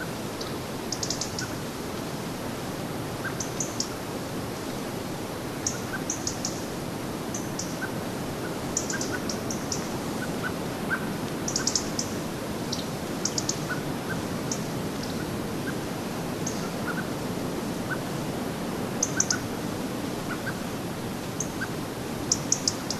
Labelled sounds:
European Robin (Erithacus rubecula)
- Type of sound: call